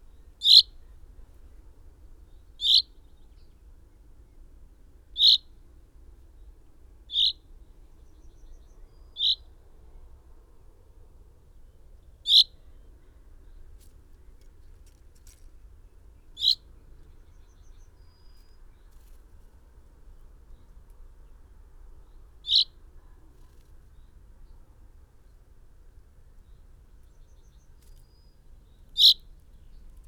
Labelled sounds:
Common Chaffinch (Fringilla coelebs)
- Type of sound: call